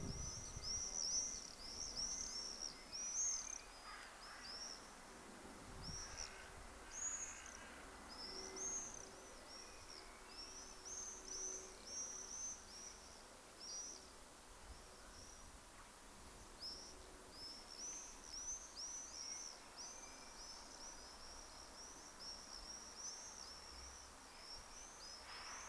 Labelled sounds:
Common Swift (Apus apus)